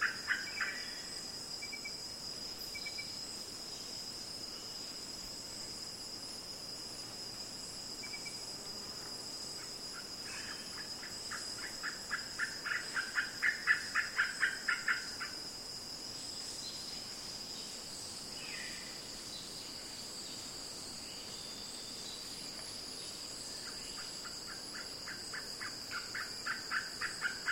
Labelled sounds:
Yellow-whiskered Greenbul (Eurillas latirostris)
- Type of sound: song